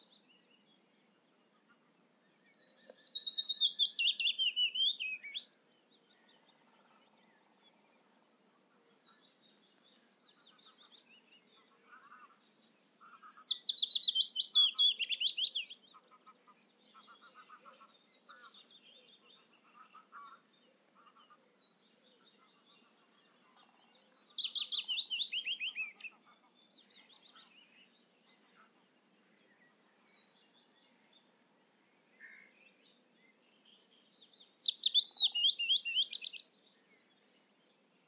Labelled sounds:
Willow Warbler (Phylloscopus trochilus)
- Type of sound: song
- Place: Oder-Spree (near Spreenhagen), Brandenburg, Germany
- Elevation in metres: 40
- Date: 2023-04-30 05:38